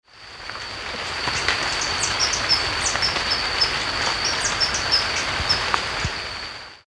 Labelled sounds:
Golden-tailed Sapphire (Chrysuronia oenone)
- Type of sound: call
- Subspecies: oenone
- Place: Napo: 3 km NW Guagua Sumaco, Ecuador
- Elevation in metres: 1260